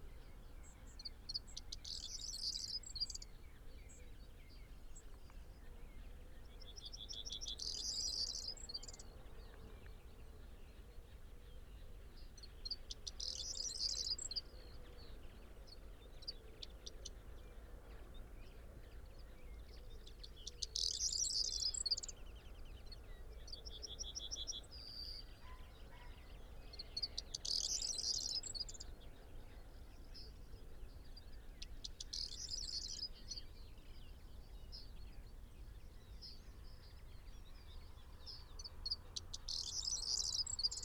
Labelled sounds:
Corn Bunting (Emberiza calandra)
- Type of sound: song